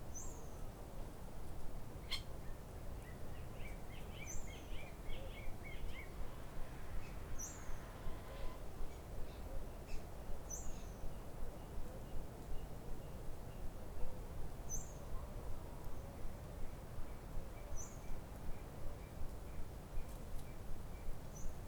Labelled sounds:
Chatham Snipe (Coenocorypha pusilla)